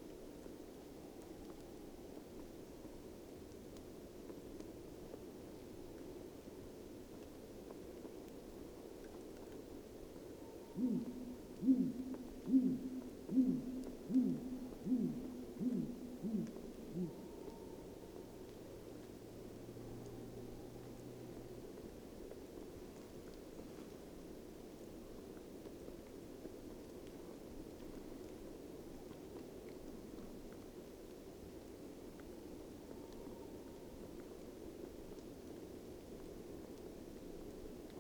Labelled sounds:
Great Grey Owl (Strix nebulosa)
- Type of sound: song